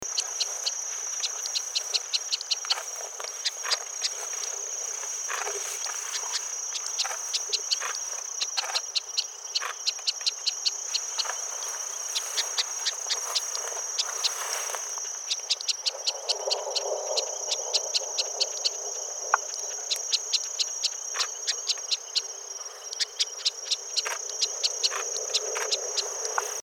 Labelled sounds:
Grass Wren (Cistothorus platensis)
- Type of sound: call
- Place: Serra da Canastra, Minas Gerais, Brazil
- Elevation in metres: 1500
- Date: 2015-12-20 08:00